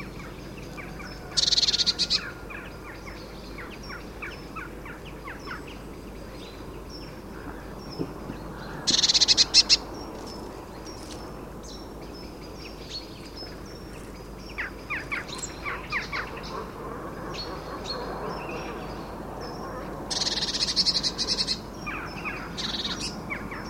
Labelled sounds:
Great Tit (Parus major)
- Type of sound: call